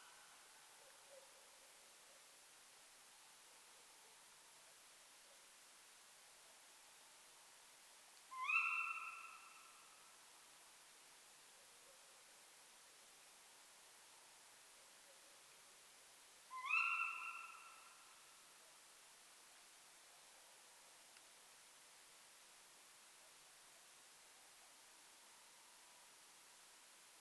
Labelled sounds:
Tawny Owl (Strix aluco)
- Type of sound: call